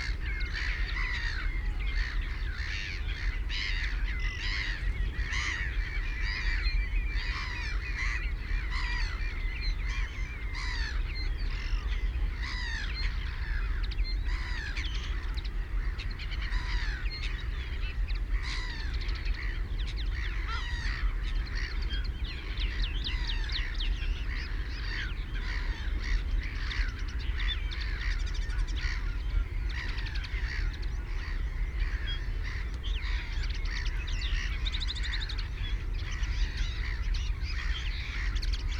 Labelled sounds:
Common Linnet (Linaria cannabina)